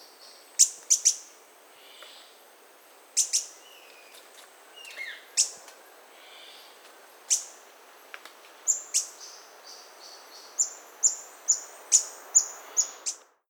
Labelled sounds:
Checker-throated Stipplethroat (Epinecrophylla fulviventris)
- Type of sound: call
- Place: Achiote Road, Colón Province, Panama
- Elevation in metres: 30
- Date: 2019-01-26 11:15